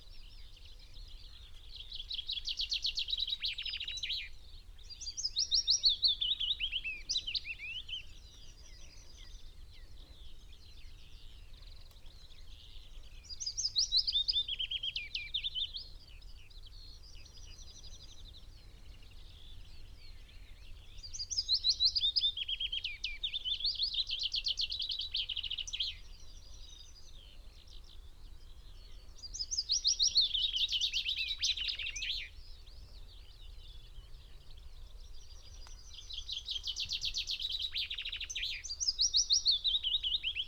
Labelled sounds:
Willow Warbler (Phylloscopus trochilus)
- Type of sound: song